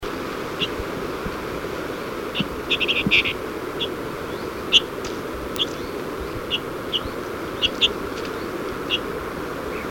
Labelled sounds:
Russet-crowned Warbler (Myiothlypis coronata)
- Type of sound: call
- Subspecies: elata
- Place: Cotopaxi: sw-slope Volcán Iliniza, Ecuador
- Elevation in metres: 3000
- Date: 1990-08-09